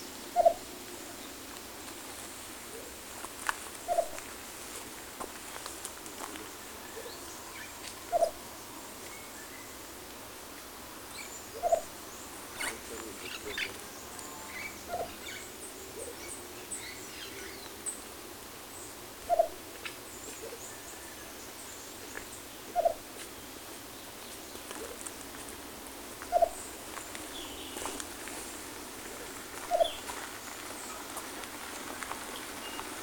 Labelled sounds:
Andean Motmot (Momotus aequatorialis)
- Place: Cerro de Oro (Manizales, Caldas), Colombia
- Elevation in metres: 2300
- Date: 2024-04-08 06:47